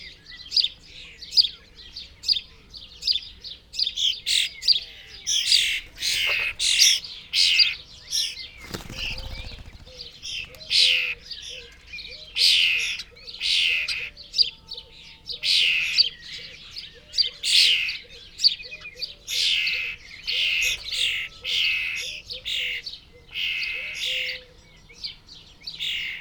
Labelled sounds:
Common Starling (Sturnus vulgaris)
- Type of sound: call, flight call, wing beats
- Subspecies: vulgaris
- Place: Ryedale District (near Helperthorpe), North Yorkshire, England, United Kingdom
- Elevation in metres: 80
- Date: 2019-06-03 05:31